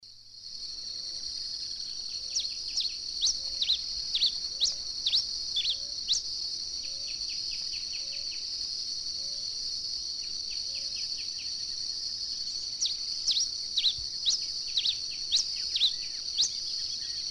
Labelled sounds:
Red Pileated Finch (Coryphospingus cucullatus)
- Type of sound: call
- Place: Reserva Ecológica de Guapiaçu, RJ, Brazil
- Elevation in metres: 30
- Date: 2006-10-15 06:00